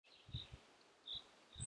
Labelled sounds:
Common Chaffinch (Fringilla coelebs)
- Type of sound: call
- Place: Malesco, Provincia del Verbano-Cusio-Ossola, Piemonte, Italy
- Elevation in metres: 950
- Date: 2017-06-01 12:00